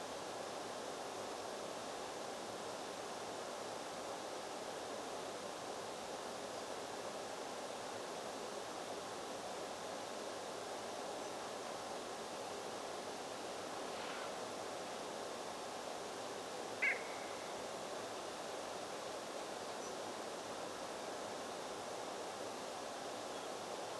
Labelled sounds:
Little Bittern (Ixobrychus minutus)
- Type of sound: nocturnal flight call